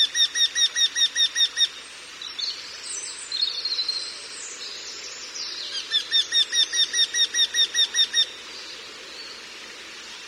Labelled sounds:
Eurasian Wryneck (Jynx torquilla)
- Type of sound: song